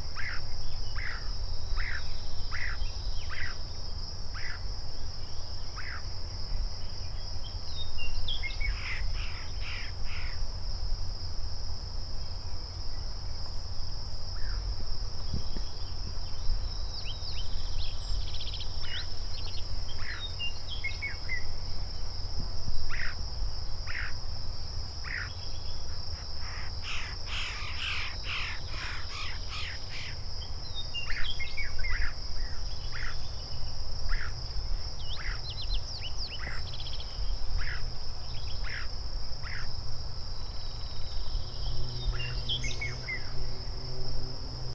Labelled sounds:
Red-headed Woodpecker (Melanerpes erythrocephalus)
- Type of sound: call